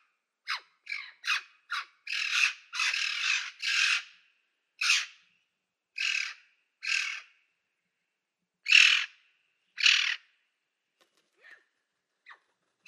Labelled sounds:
Black-throated Magpie-Jay (Calocitta colliei)
- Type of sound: call